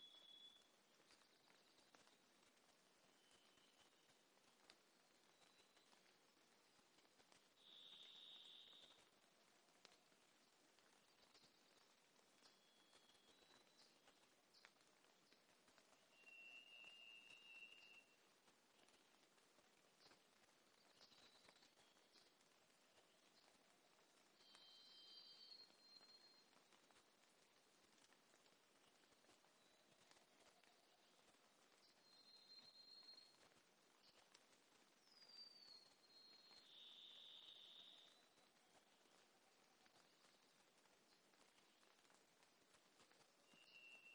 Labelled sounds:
Varied Thrush (Ixoreus naevius)
- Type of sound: song